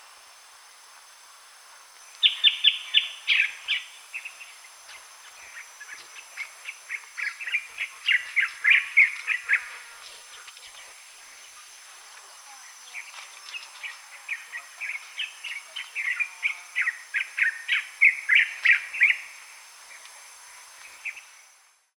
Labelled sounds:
Yellow-whiskered Greenbul (Eurillas latirostris)